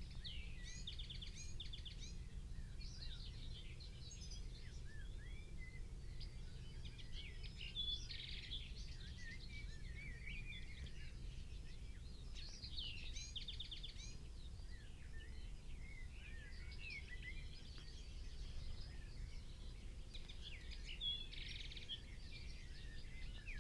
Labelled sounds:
Common Blackbird (Turdus merula)